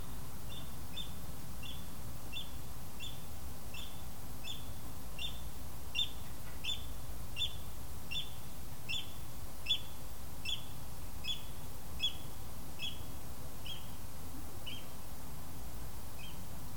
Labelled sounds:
Eurasian Oystercatcher (Haematopus ostralegus)
- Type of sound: flight call
- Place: Amersfoort, Graaf Janlaan, Utrecht, Netherlands
- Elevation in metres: 10
- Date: 2019-02-28 20:30